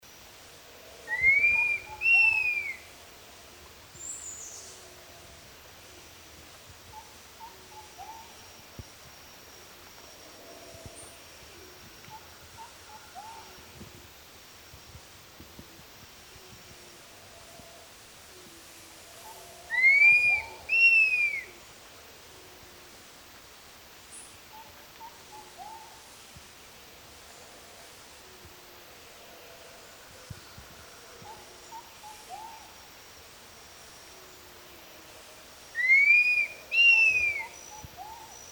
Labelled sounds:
Rufous Mourner (Rhytipterna holerythra)
- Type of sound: song
- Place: Rio Bravo Research Area, Orange Walk Dist., Belize
- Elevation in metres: 100
- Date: 1994-03-10